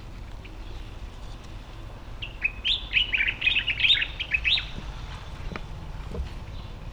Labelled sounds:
Common Bulbul (Pycnonotus barbatus)
- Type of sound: song
- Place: Tinghir, Tinghir Province, Drâa-Tafilalet, Morocco
- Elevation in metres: 1300
- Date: 2024-03-11 12:00